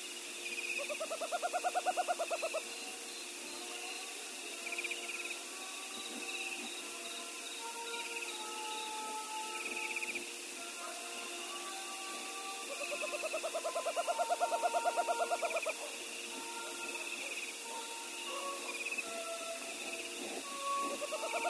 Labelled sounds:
Koepcke's Screech Owl (Megascops koepckeae)
- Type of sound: song